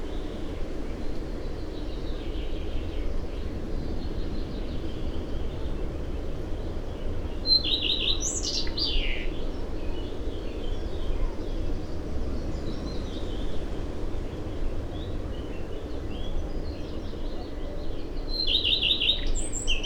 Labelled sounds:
Common Redstart (Phoenicurus phoenicurus)
- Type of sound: song